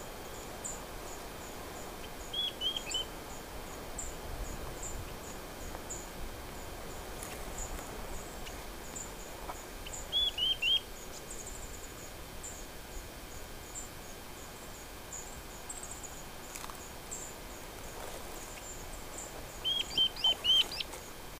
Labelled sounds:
White-browed Nuthatch (Sitta victoriae)
- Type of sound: call